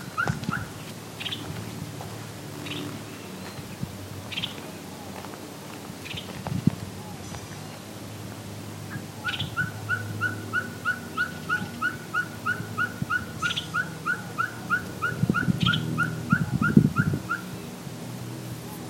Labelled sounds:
Ferruginous Pygmy Owl (Glaucidium brasilianum)
- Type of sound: call